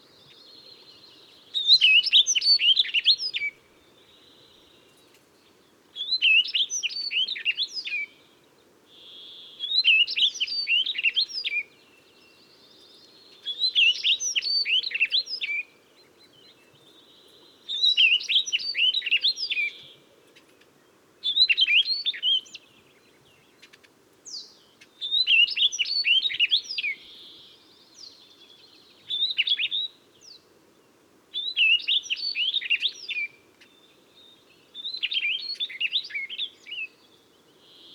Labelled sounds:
Rustic Bunting (Emberiza rustica)
- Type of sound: song
- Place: Kuusamo, Koillismaa, Northern Ostrobothnia, Finland
- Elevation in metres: 260
- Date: 2008-06-09 04:15